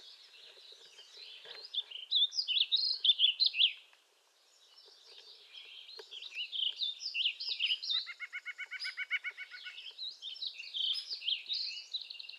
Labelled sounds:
Warbling Vireo (Vireo gilvus)
- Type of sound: song